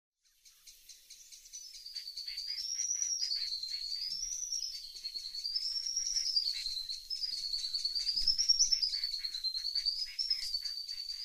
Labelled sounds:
Blue-headed Sunbird (Cyanomitra alinae)
- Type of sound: song
- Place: Ruhija, Bwindi Impenetrable Forest, Kisoro, Western Region, Uganda
- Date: 2022-06-29 09:00